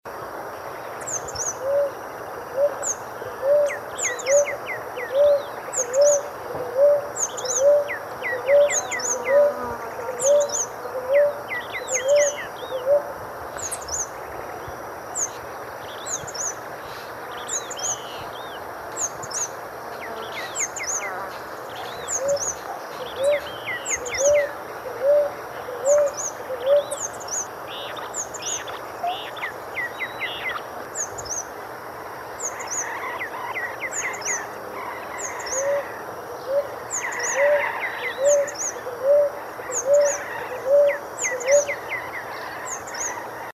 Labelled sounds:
Ruddy Ground Dove (Columbina talpacoti)
- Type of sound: song
- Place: Fazenda Branca dos Tavares, União dos Palmares, Alagoas, Brazil
- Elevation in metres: 300
- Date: 2004-03-18 5:44
- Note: DCB 469-17d